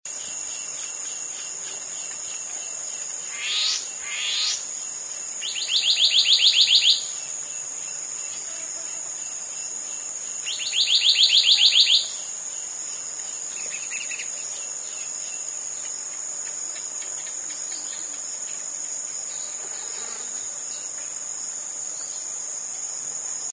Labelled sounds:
Moluccan Flycatcher (Myiagra galeata)
- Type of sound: song
- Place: Weda, Central Halmahera, North Maluku, Indonesia
- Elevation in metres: 40
- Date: 2016-10-09 16:30